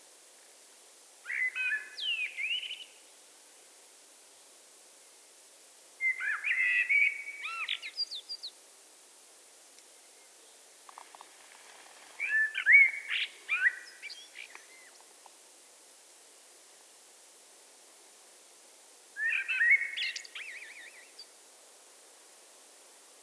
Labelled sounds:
Common Blackbird (Turdus merula)
- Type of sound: song